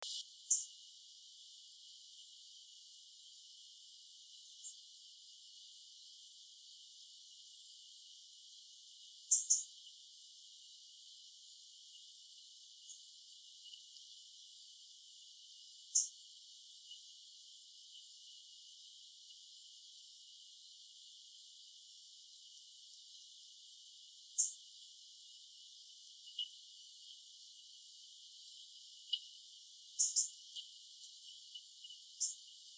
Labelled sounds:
Hawfinch (Coccothraustes coccothraustes)
- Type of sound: call, song
- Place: Augsburg, Siebenbrunn-Süd north, Germany
- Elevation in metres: 500
- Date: 2017-09-29 07:00